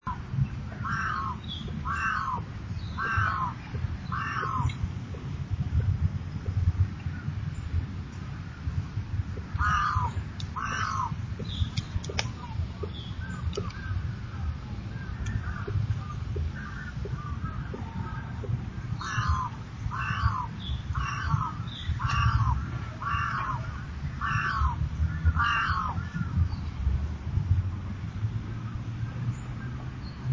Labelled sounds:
Large-billed Crow (Corvus macrorhynchos)
- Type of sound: alarm call, call, song
- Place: Lumphini Park, Bangkok, Bangkok, Thailand
- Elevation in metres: 10
- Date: 2018-10-27 09:30
- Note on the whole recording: Several males (mainly adults) calling and doing aggresive displays , while they moved across the branches in trees into the park. Recording distance was aproximately 10 meters to the closest individual. Sunny day and good light conditions